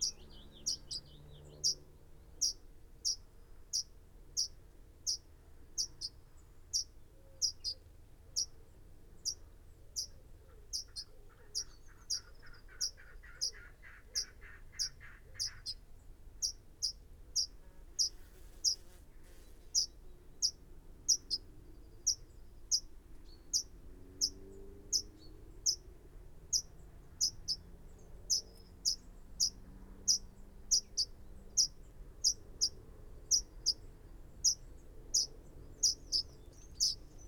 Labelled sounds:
Yellowhammer (Emberiza citrinella)
- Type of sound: call